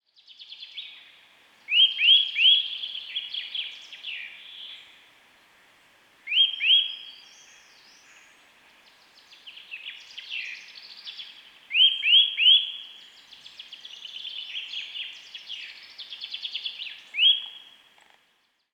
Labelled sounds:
Eurasian Nuthatch (Sitta europaea)
- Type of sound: song
- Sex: male
- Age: adult
- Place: Viborg, Viborg Municipality, Central Denmark Region, Denmark
- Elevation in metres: 40
- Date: 2023-03-19 15:21